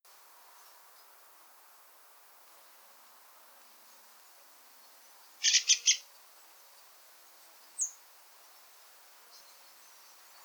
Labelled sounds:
Ring Ouzel (Turdus torquatus)
- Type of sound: alarm call, flight call
- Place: Arnhem, Arnhem, Gelderland, Netherlands
- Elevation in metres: 10
- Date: 2019-10-12 20:31